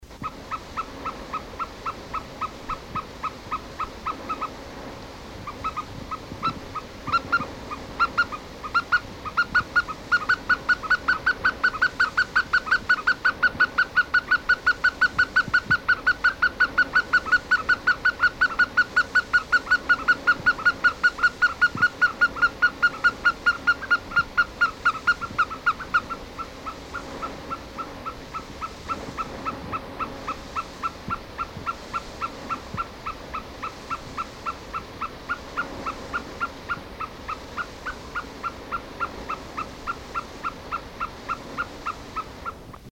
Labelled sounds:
Blackish Tapaculo (Scytalopus latrans)
- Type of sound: duet
- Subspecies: latrans
- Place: Pichincha: 6 km WNW Lloa, Volcán Pichincha, Ecuador
- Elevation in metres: 2700
- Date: 1984-07-21